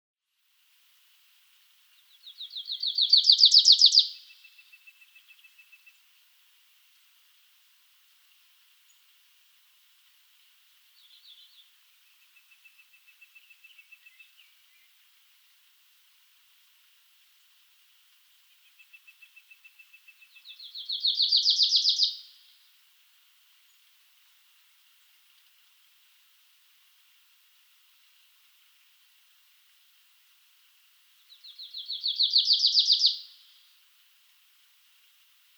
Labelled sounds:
Grace's Warbler (Setophaga graciae)
- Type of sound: song
- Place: Rustler Park/Barfoot Park Junction, Chiricahua Mtns, Arizona, United States
- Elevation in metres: 2600
- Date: 2013-04-21 09:24